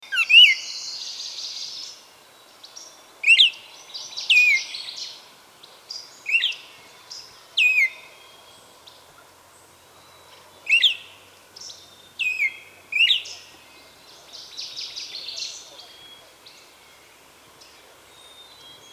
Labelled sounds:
Baltimore Oriole (Icterus galbula)
- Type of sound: song
- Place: Wild River State Park, Chisago County, Minnesota, United States
- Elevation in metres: 260
- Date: 2014-05-10 05:55
- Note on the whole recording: Singing from top of a 10m tree along swollen riverbank. Recorded with Olympus LS-10S and parabolic reflector